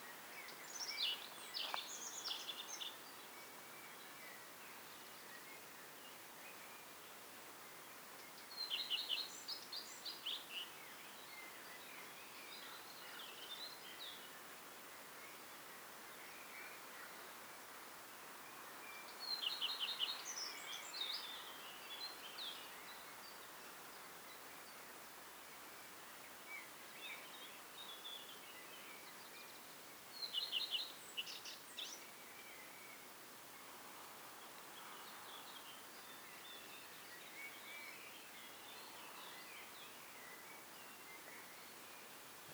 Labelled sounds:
Common Redstart (Phoenicurus phoenicurus)
- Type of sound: song
- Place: Voujeaucourt, Doubs, Franche-Comté, France
- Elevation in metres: 300
- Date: 2015-05-10 15:43